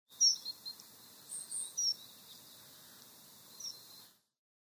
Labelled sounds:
Dunnock (Prunella modularis)
- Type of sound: call
- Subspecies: modularis
- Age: adult
- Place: Warszawa, Wisła przy ul. Odkryta, Poland
- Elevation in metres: 80
- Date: 2020-10-10 10:00